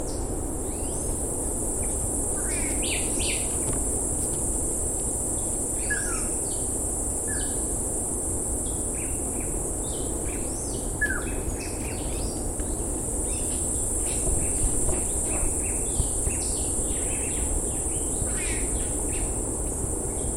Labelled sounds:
Lance-tailed Manakin (Chiroxiphia lanceolata)
- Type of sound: song
- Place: Between el Cabo San Juan and Arrecifes, Tayrona National Park, Santa Marta, Magdalena, Colombia
- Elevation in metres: 100
- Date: 2017-01-06 15:00
- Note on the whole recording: Another cut of the same lek registered on XC388393 but from a different position (20 meters from the first point). The cut was amplified (6 db)